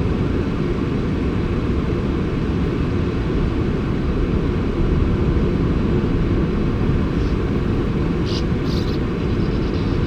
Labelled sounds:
Sand Martin (Riparia riparia)